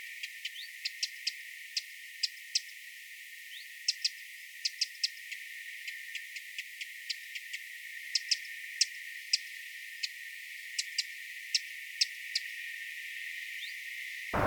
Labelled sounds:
Eurasian Wren (Troglodytes troglodytes)
- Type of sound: alarm call